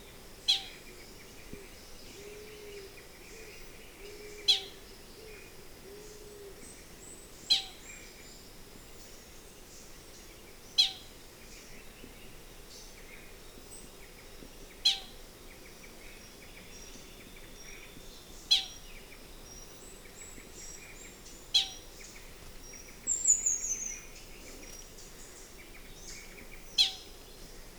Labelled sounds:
Kinglet Manakin (Machaeropterus regulus)